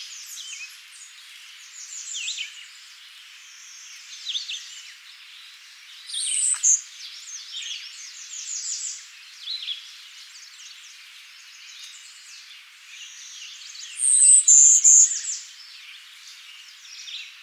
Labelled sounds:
Golden-winged Warbler (Vermivora chrysoptera)